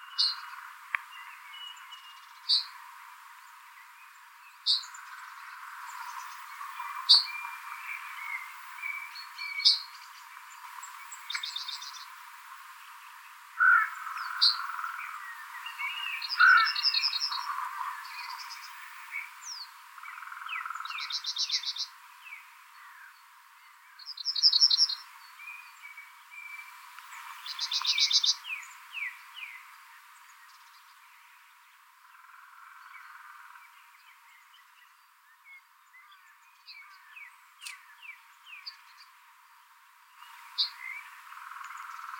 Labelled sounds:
Yellowhammer (Emberiza citrinella)